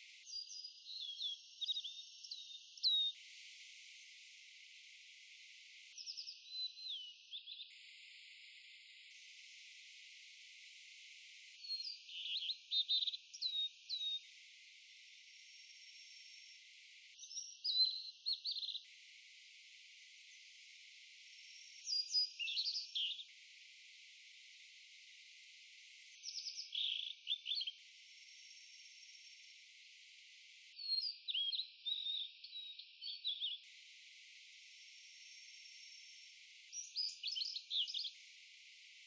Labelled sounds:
Blue-and-white Flycatcher (Cyanoptila cyanomelana)
- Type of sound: song